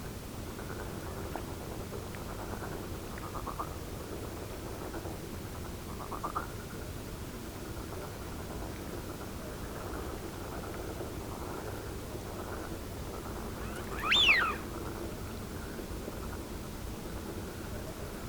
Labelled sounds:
Eurasian Wigeon (Mareca penelope)
- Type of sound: call